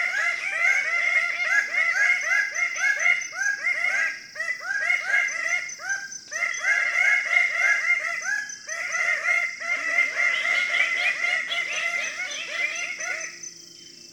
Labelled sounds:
Red Bird-of-paradise (Paradisaea rubra)
- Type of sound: song